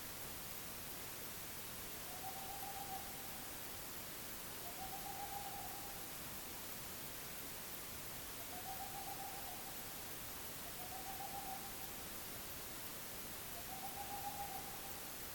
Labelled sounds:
Boreal Owl (Aegolius funereus)